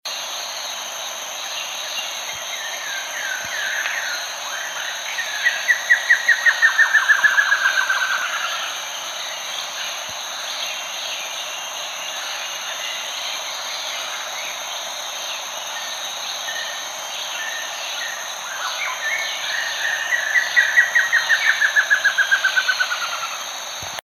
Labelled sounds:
Scarlet-rumped Trogon (Harpactes duvaucelii)
- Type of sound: song
- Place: Krau Forest, Pahang, Malaysia
- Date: 2013-07-02